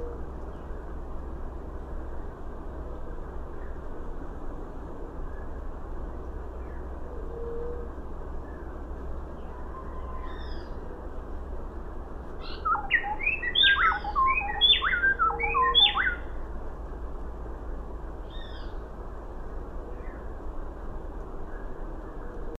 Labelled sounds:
Black-bellied Wren (Pheugopedius fasciatoventris)
- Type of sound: song